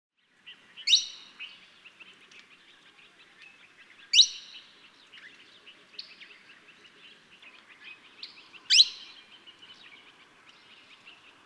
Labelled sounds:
Plum-headed Parakeet (Psittacula cyanocephala)
- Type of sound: call
- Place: Kodiyat, Udaipur, Rajasthan, India
- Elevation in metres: 800
- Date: 2019-02-27 09:15